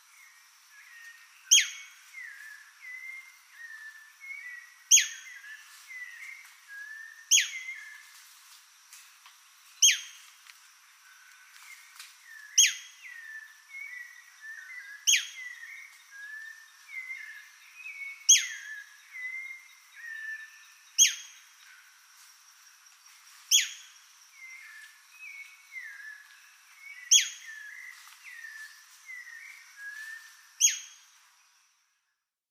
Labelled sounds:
Russet-winged Spadebill (Platyrinchus leucoryphus)
- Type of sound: call
- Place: Reserva Ecológica de Guapi Açu (REGUA), RJ, Brazil
- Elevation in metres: 600
- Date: 2015-10-13 09:30
- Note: Low levels of humid Atlantic foothill forest